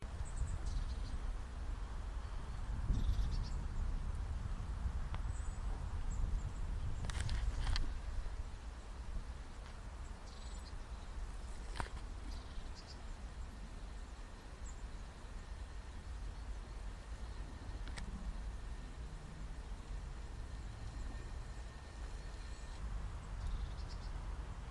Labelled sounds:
Eurasian Blue Tit (Cyanistes caeruleus)
- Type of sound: call
- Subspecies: caeruleus
- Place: Gmina Kęty (near Kęty), Powiat oświęcimski, Małopolskie, Poland
- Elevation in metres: 280
- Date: 2022-01-31 14:40